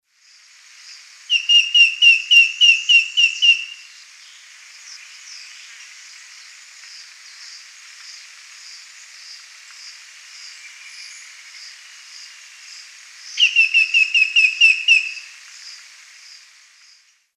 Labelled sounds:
Yellow-browed Woodpecker (Piculus aurulentus)
- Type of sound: song
- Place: Retiro Sapucai, Caaguazu, Paraguay
- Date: 2002-11-19